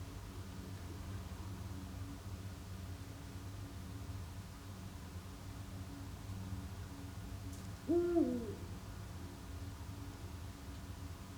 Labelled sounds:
Eurasian Eagle-Owl (Bubo bubo)